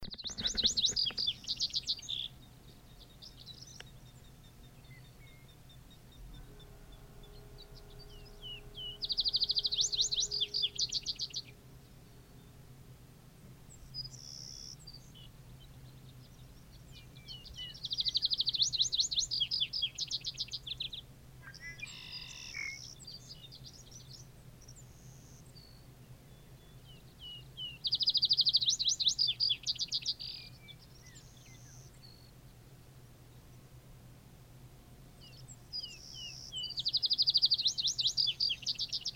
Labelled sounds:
Vesper Sparrow (Pooecetes gramineus)
- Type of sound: song
- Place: Kevin Rim, Toole County, Montana, United States
- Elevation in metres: 1200
- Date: 2015-05-12 07:41